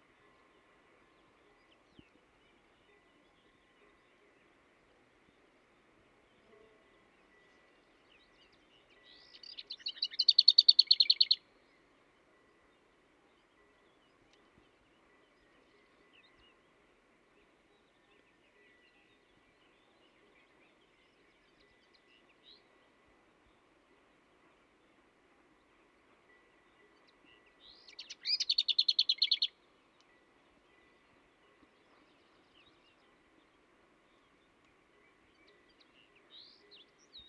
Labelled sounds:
Lesser Whitethroat (Curruca curruca)